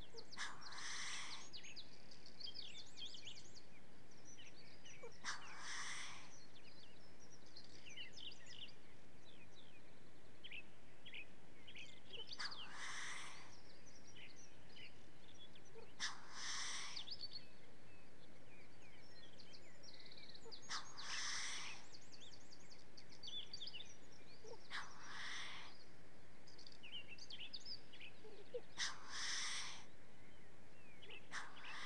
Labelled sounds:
Black Grouse (Lyrurus tetrix)
- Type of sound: call